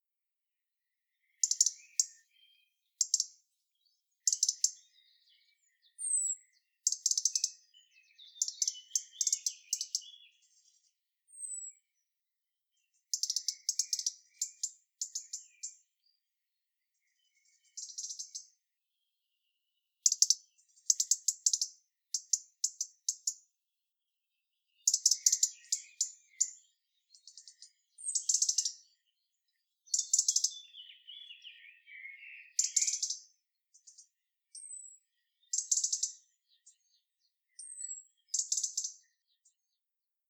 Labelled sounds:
European Robin (Erithacus rubecula)
- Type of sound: alarm call, call
- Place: Essen-Werden, Ruhrgebiet, Nordrhein-Westfalen, Germany
- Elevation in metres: 80
- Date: 2016-06-05 05:40